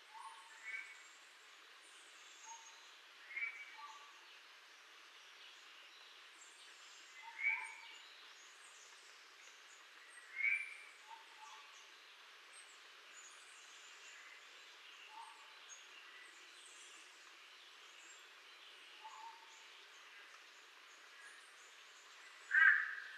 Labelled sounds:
Blue-throated Motmot (Aspatha gularis)
- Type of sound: call